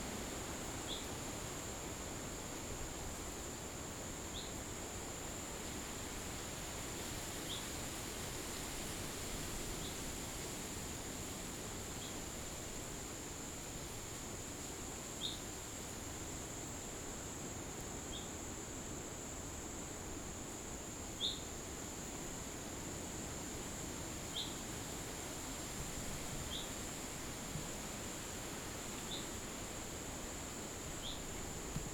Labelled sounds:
Melanesian Whistler (Pachycephala chlorura)
- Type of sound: song
- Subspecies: chlorura
- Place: Forest between Cook's Bay and Port Narvin, Vanuatu
- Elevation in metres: 180
- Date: 2020-12-14 17:20